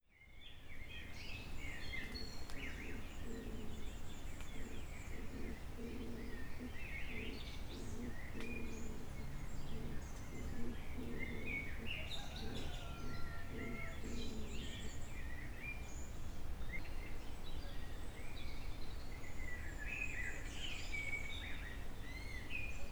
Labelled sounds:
Trocaz Pigeon (Columba trocaz)
- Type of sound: call
- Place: Madeira Island (near São Gonçalo), Madeira, Portugal
- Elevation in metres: 500
- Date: 2019-06-21 10:00
- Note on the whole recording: A lot of background information about the vocals of Trocaz Pigeon can be found on another recording made on the same date - XC488804. It is advisable to read that entry for a full explanation - it is too long to repeat here. On the present clip, five full verses of the bird's four-note sequence [coo,coo ... coooo, cook] can be heard at 0:02 until the 15th second; starting at 0:28, four more verses are delivered; due to vehicle noise an edit was made between the 39th and 40th second; at 0:40, four verses are delivered - but the bird starts the first verse with its 'coooo' note, which is normally the third note in its sequence: this habit of placing or dropping a note out of sequence is not unusual (Woodpigeons occasionally do the same). The same also happens on the very first verse, at the start of the clip, where the final note ('cook') is omitted at the end of the first verse. Background: Blackbirds, Robins